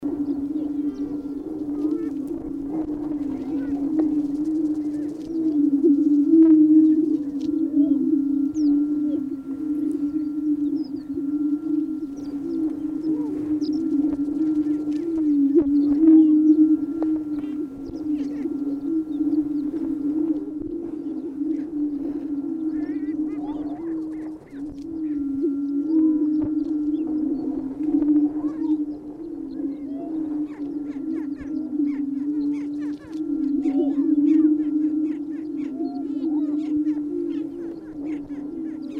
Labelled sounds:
Greater Prairie Chicken (Tympanuchus cupido)
- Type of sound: call, song
- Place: Bledsoe Ranch (PRIVATE), Wray, Yuma County, Colorado, United States
- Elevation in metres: 1100
- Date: 2009-04-15 05:30
- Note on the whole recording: Natural lekking sounds from a group of about 40+ males in newly sprouting crop field in sandhill prairie. Still dark predawn light conditions. Lots of aggressive interactions among the males with chases